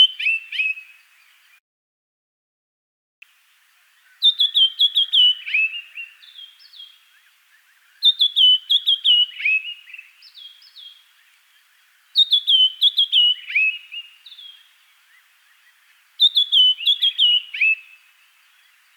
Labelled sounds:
White-browed Scrub Robin (Cercotrichas leucophrys)
- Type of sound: song